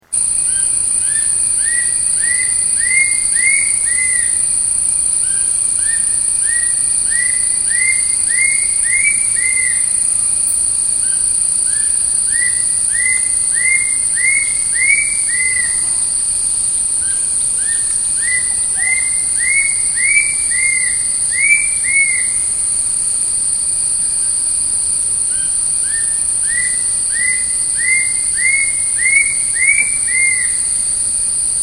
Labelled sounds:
White-eyed Attila (Attila bolivianus)
- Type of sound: song
- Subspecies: nattereri
- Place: Sachavacayoc Lodge, Tambopata, Peru
- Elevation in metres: 270
- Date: 2003-09-24 15:00